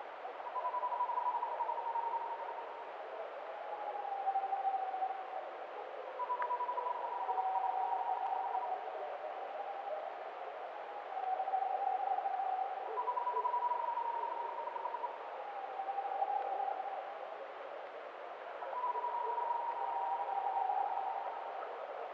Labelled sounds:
Tawny Owl (Strix aluco)
- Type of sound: call